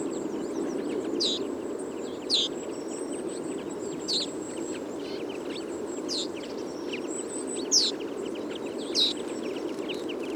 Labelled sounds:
Common Reed Bunting (Emberiza schoeniclus)
- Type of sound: call
- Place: Pape, Rucavas pagasts, Latvia
- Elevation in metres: 0
- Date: 2005-10-12 09:19